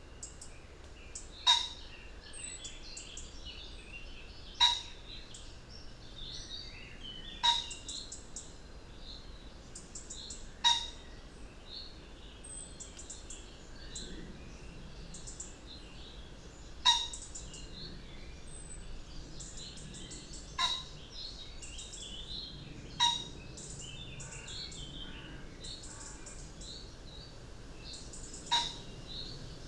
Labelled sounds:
Common Pheasant (Phasianus colchicus)
- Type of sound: alarm call